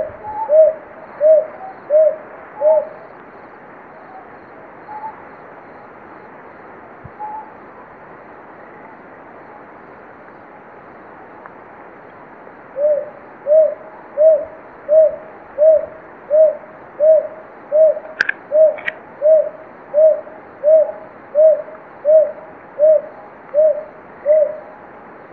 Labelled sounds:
Northern Boobook (Ninox japonica)
- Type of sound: song